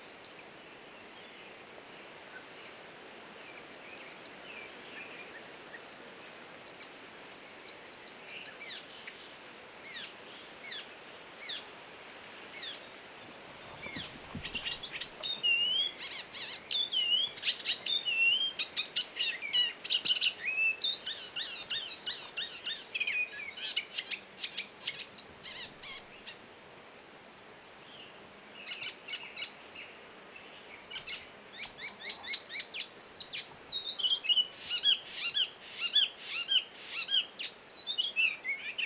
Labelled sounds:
Icterine Warbler (Hippolais icterina)
- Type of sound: song